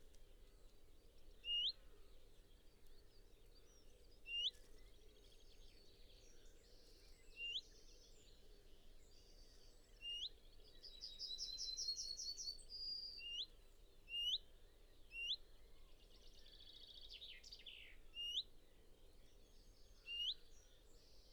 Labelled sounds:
Willow Warbler (Phylloscopus trochilus)